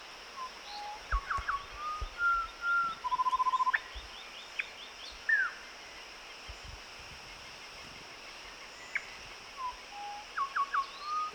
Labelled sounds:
Lance-tailed Manakin (Chiroxiphia lanceolata)
- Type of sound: song
- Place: Pradera de Campirucho, Villa Germania, Valledupar, Cesar, Colombia
- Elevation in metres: 280
- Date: 2016-04-06 08:00